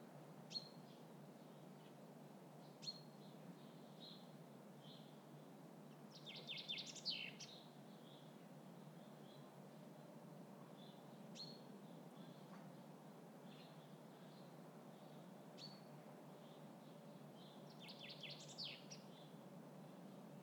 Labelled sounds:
Common Chaffinch (Fringilla coelebs)
- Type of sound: call